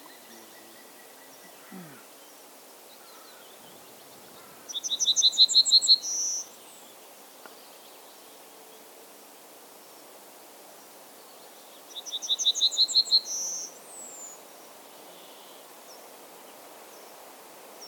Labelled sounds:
Yellowhammer (Emberiza citrinella)
- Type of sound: song